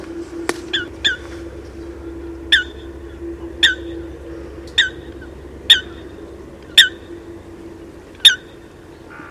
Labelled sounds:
Eurasian Coot (Fulica atra)
- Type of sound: call
- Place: Dragey-Ronthon, Manche, Normandie, France
- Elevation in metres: 10
- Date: 2022-01-13 15:30